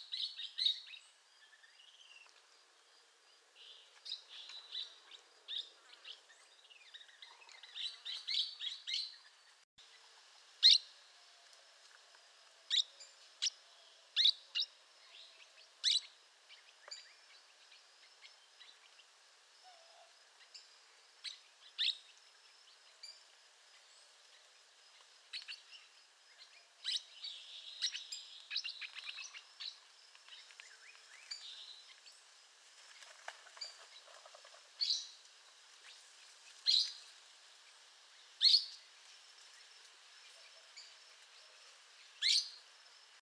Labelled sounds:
Mexican Parrotlet (Forpus cyanopygius)
- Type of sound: call